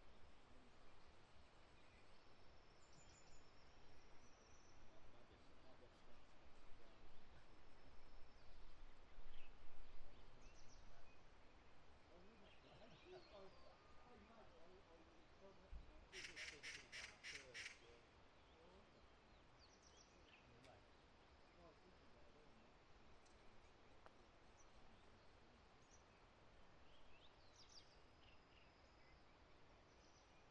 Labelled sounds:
Black-rumped Magpie (Pica bottanensis)
- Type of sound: call